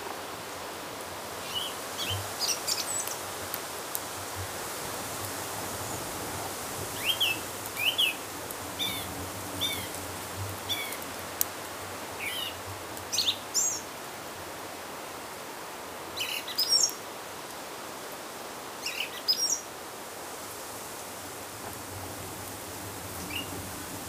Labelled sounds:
Song Thrush (Turdus philomelos)
- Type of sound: song